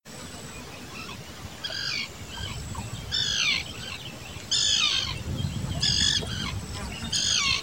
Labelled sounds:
Common Tern (Sterna hirundo)
- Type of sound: call, flight call
- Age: adult
- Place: Oprisavci, Općina Oprisavci, Brodsko-posavska županija, Croatia
- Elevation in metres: 80
- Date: 2020-06-02 10:30